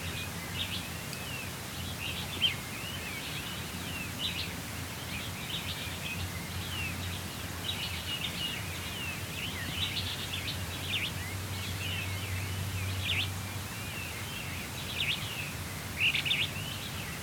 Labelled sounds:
White-crested Elaenia (Elaenia albiceps)
- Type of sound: dawn song